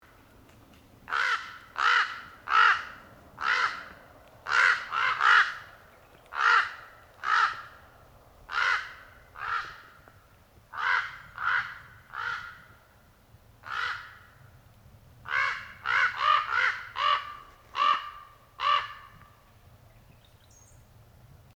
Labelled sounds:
Northern Raven (Corvus corax)
- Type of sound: call
- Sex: female, male
- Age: adult
- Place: Cibola Valley Conservation Area, La Paz County, Arizona, United States
- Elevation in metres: 80
- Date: 2020-05-21 07:30
- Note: About 10-20m away in cottonwood grove. Defending nearby recently fledged young